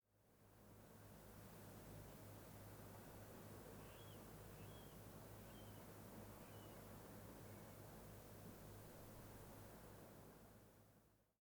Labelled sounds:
Water Rail (Rallus aquaticus)
- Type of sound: nocturnal flight call
- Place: Rùm, Highland Council, Scotland, United Kingdom
- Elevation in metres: 10
- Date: 2021-04-30 23:56